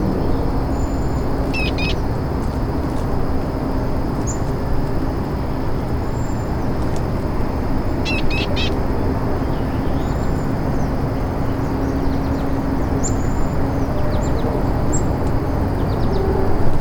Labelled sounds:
Black-capped Chickadee (Poecile atricapillus)